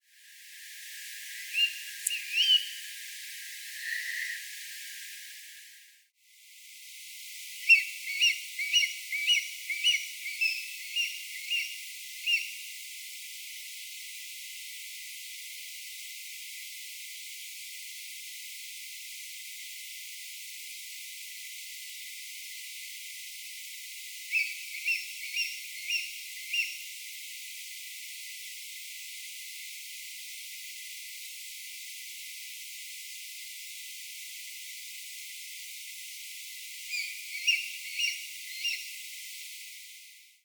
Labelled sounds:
Tawny Owl (Strix aluco)
- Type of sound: call
- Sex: female
- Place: Riesewohld, Schleswig-Holstein, Germany
- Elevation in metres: 40
- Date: 2012-11-22 06:24
- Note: In a small needle forest near Houses and fish ponds. Sound was trapped